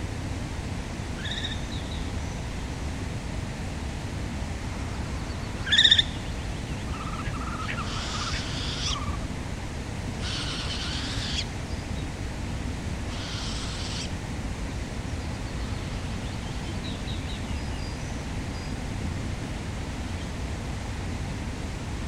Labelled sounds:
Northern Hawk-Owl (Surnia ulula)
- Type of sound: alarm call